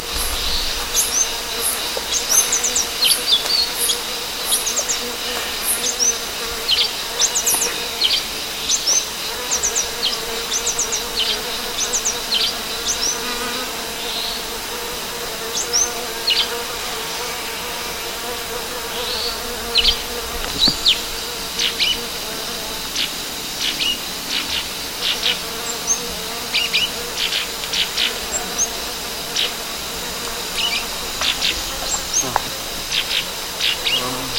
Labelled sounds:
Black-throated Sunbird (Aethopyga saturata)
- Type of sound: song
- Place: Fraser's Hill, Pahang, Malaysia
- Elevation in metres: 1200
- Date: 2013-09-27 12:00
- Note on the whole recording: Unseen bird in roadside shrubbery, three recordings in one over a two minute period. Not 100% all of this is from the same bird though